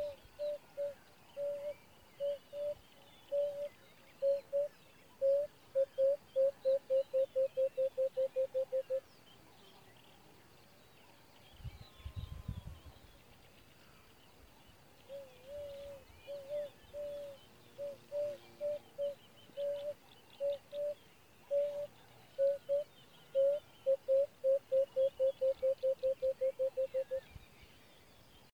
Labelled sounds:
Emerald-spotted Wood Dove (Turtur chalcospilos)
- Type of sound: song